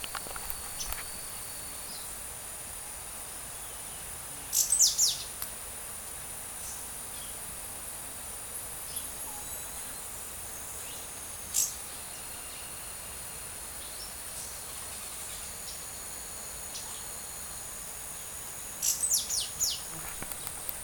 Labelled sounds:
Black-faced Grosbeak (Caryothraustes poliogaster)
- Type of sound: call
- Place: Area of Selva Bananito Lodge, Costa Rica
- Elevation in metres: 100
- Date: 2018-03-10 10:00